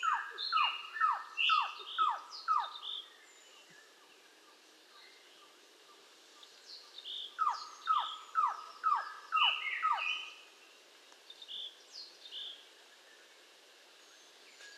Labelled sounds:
Mountain Trogon (Trogon mexicanus)
- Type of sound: song